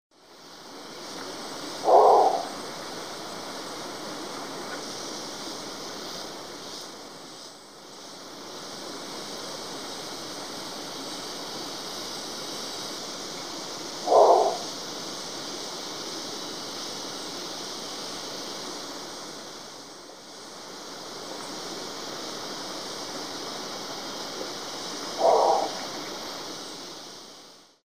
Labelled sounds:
Long-wattled Umbrellabird (Cephalopterus penduliger)
- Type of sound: call
- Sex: female
- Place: Esmeraldas: Reserva Jatun Sacha de Bilsa, Ecuador
- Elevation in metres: 500
- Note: Moore et al. 2013: Bird Sounds of Ecuador DVD After playback of same call. Intervals shortened